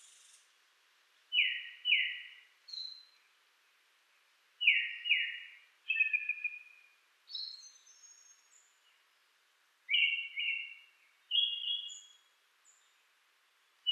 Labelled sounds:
Black Thrush (Turdus infuscatus)
- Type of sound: song